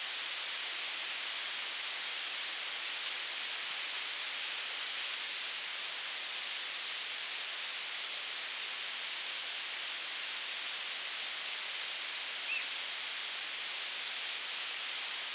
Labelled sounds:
Salvadori's Antwren (Myrmotherula minor)